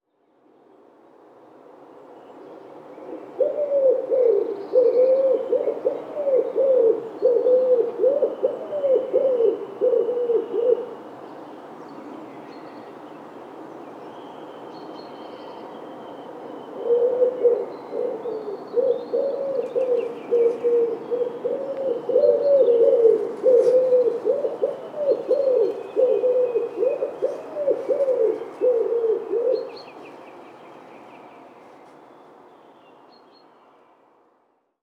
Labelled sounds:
Common Wood Pigeon (Columba palumbus)
- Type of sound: song
- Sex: male
- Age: adult
- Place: Ida Gerhard, Netherlands
- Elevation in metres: 10
- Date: 2023-03-12 06:58